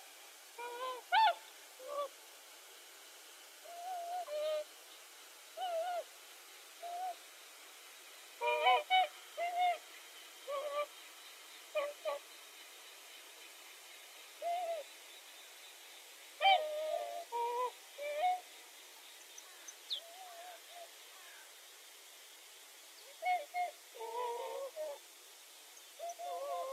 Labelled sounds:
Tundra Swan (Cygnus columbianus)
- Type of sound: flight call